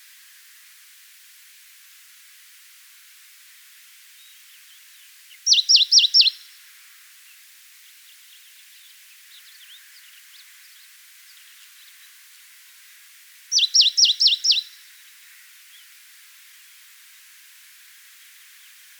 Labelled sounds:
Dusky Warbler (Phylloscopus fuscatus)
- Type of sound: song